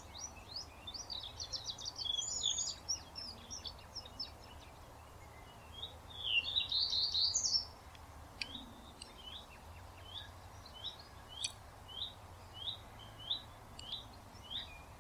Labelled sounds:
Common Redstart (Phoenicurus phoenicurus)